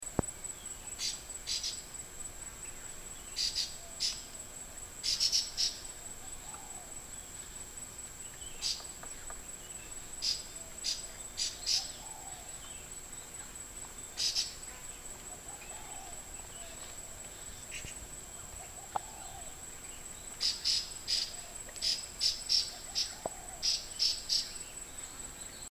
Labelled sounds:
Burmese Nuthatch (Sitta neglecta)
- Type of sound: call
- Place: Sorng Rokavorn Community Forest, Oddar Meanchey Province, Cambodia
- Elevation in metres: 50
- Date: 2010-11-22 07:25
- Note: 95% confident - bird was in a mixed bird flock but not clearly seen making this vocalisation